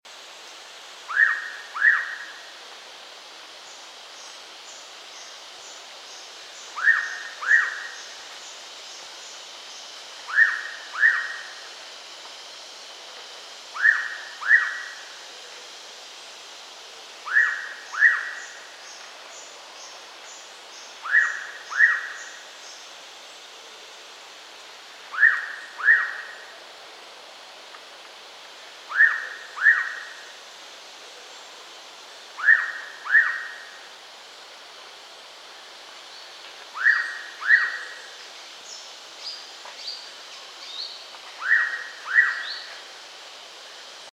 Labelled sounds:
Hooded Pitta (Pitta sordida)
- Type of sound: song
- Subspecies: palawanensis
- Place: Palawan; St. Paul's Park, Philippines
- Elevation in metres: 5
- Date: 2010-04-22
- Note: Probably same bird as XC269332